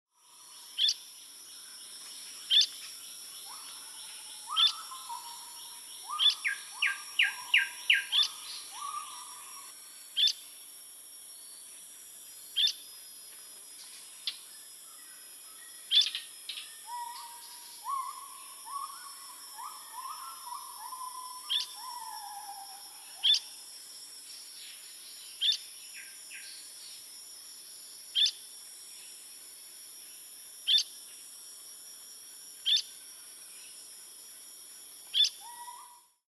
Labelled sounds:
Buff-vented Bulbul (Iole crypta)
- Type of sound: call
- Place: Swamp loop. Taman Negara, Pahang, Malaysia
- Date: 2014-06-06 08:45